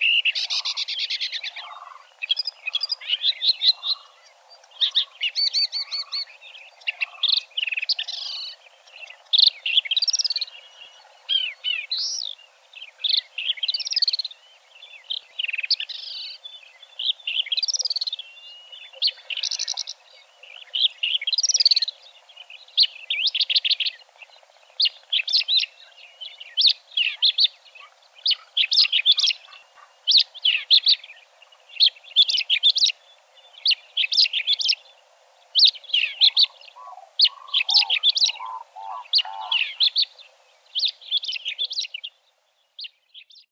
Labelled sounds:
Melodious Lark (Mirafra cheniana)
- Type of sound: song